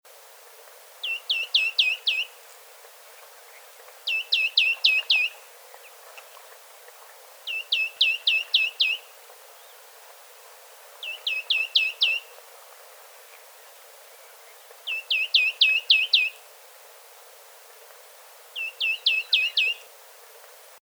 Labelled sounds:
White-naped Tit (Machlolophus nuchalis)
- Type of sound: song
- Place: 47km west of Bhuj, Kutch, Gujarat, India
- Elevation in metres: 180
- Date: 2013-01-29 08:00